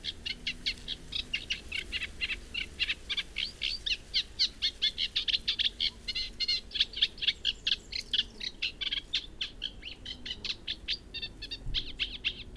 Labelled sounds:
Eurasian Reed Warbler (Acrocephalus scirpaceus)
- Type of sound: song